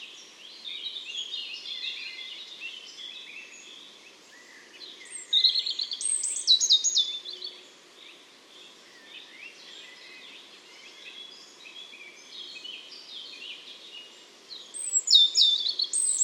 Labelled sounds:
European Robin (Erithacus rubecula)
- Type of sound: song